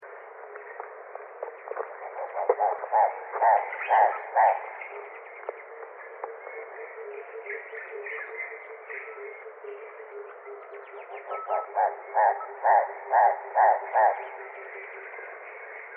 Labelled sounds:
Hartlaub's Turaco (Tauraco hartlaubi)
- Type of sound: call
- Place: Kirendich Forest, Tugen Hills, Kenya
- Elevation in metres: 2060
- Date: 2014-11-09 09:30